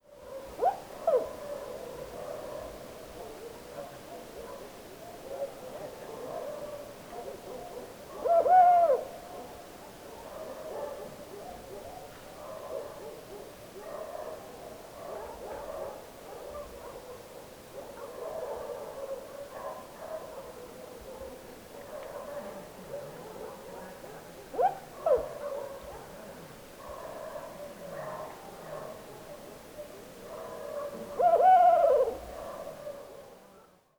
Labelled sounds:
Maghreb Owl (Strix mauritanica)
- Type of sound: song
- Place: Centre de Camping, Ain Soltane, Ghardimaou, Gouvernorat de Jendouba, Tunisia
- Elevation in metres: 750
- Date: 2016-02-22 21:25